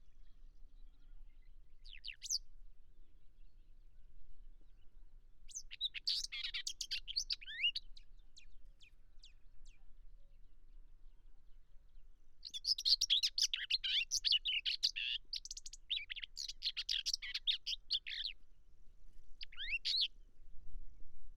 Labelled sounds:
Common Whitethroat (Curruca communis)
- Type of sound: plastic song